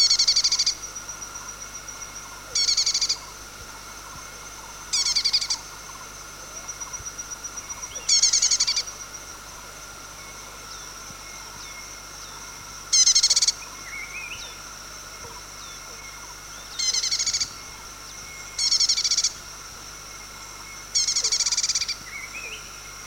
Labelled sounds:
Dark-necked Tailorbird (Orthotomus atrogularis)
- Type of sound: call